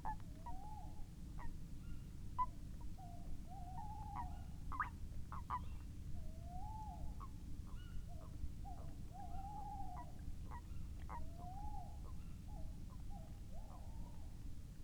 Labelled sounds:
Common Toad (Bufo bufo)
- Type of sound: advertisement call